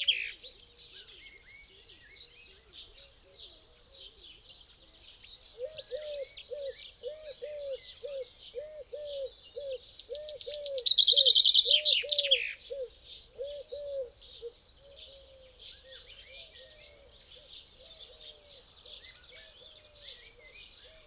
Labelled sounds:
Common Chaffinch (Fringilla coelebs)
- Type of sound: song